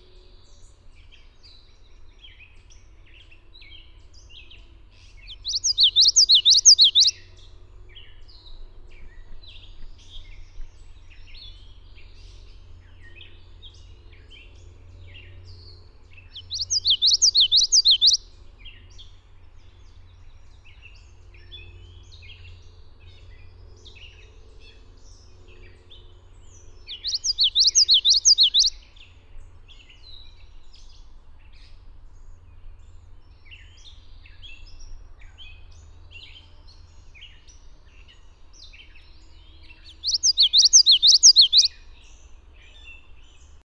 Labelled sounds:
Common Yellowthroat (Geothlypis trichas)
- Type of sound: song